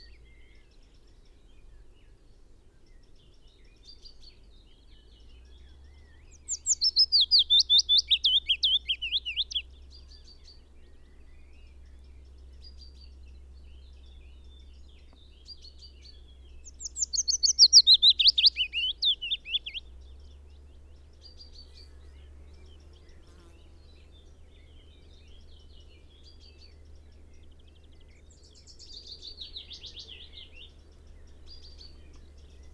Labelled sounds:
Willow Warbler (Phylloscopus trochilus)
- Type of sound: song